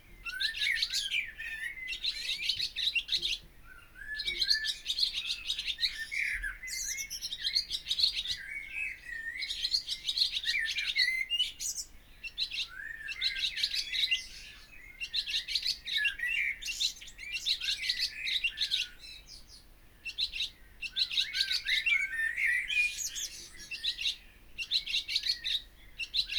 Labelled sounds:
Barn Swallow (Hirundo rustica)
- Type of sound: song